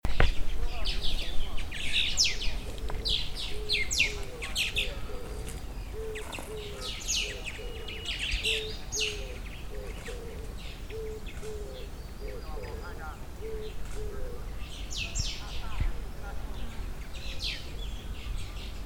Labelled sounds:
White-browed Laughingthrush (Pterorhinus sannio)
- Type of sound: call
- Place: Yang County, Shaanxi, China
- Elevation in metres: 1000
- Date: 2012-05-25 10:30